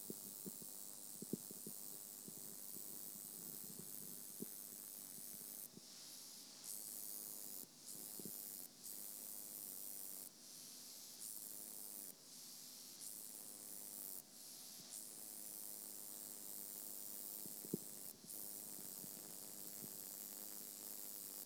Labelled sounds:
Roesel’s Bush-cricket (Roeseliana roeselii)
- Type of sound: calling song